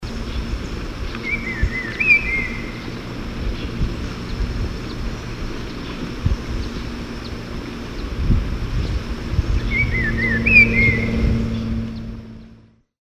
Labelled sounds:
Slate-colored Grosbeak (Saltator grossus)
- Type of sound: song
- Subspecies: saturatus
- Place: El Oro: Reserva Buenaventura 9 km WNW Piñas, Ecuador
- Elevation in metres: 900
- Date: 1991-11-16